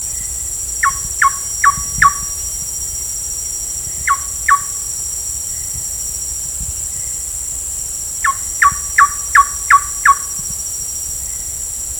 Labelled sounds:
Bold-striped Tit-Babbler (Mixornis bornensis)
- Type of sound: song
- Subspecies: bornensis
- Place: Uut Murung, Murung Raya Regency, Central Kalimantan, Indonesia
- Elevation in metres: 440
- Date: 2009-03-17 10:30